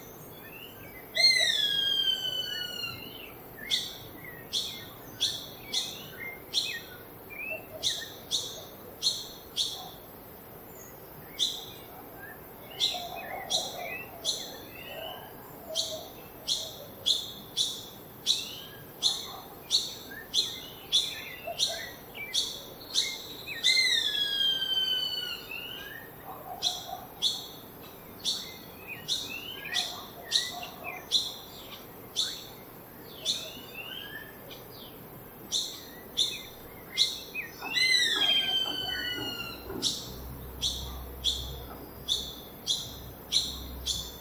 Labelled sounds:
Roadside Hawk (Rupornis magnirostris)
- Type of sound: call
- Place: San Pedro Sula, Cortés Department, Honduras
- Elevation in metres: 120
- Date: 2019-06-09 09:00